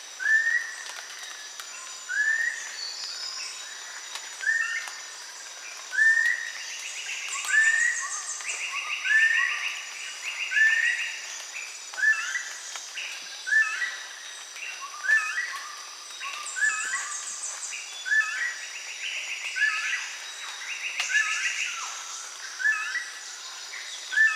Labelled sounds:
Rufous-collared Kingfisher (Actenoides concretus)
- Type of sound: song